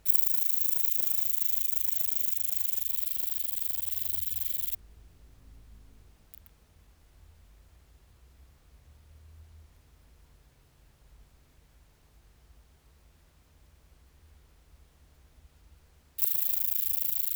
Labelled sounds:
Anonconotus alpinus
- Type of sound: calling song
- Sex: male
- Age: adult
- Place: Hautes-Alpes, Gap, Col de Gleize, 2013-09-09 loc.1, France
- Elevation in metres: 1690
- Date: 2013-09-13
- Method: studio recording
- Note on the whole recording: DNA G9, male 2